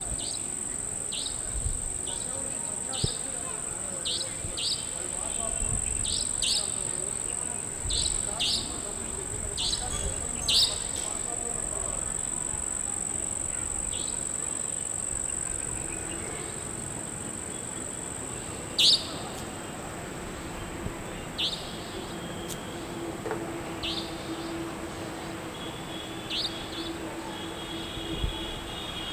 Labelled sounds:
Savanna Nightjar (Caprimulgus affinis)
- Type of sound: call, flight call, nocturnal flight call
- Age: adult
- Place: Tirupati, Chittoor, Andhra Pradesh, India
- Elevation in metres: 130
- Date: 2020-05-27 18:30